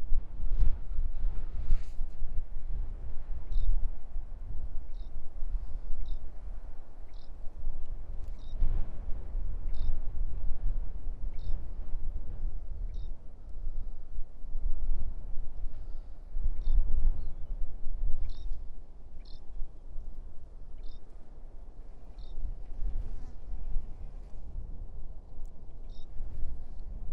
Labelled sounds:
Iberian Grey Shrike (Lanius meridionalis)